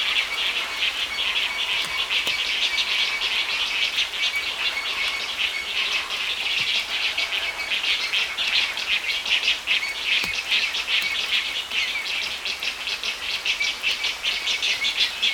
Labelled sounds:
Grey Heron (Ardea cinerea)